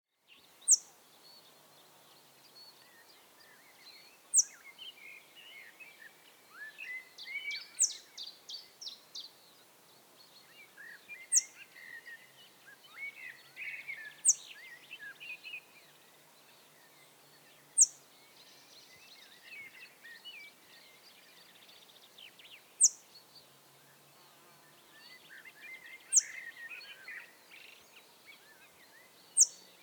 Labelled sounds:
Rock Bunting (Emberiza cia)
- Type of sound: call
- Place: Darkesh, Maneh Va Samalqan, North Khorasan Province, Iran
- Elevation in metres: 1200
- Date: 2022-04-29 16:10